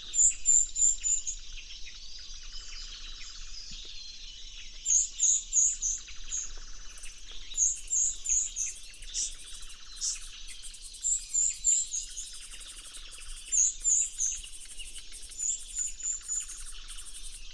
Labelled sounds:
Common Jery (Neomixis tenella)
- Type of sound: song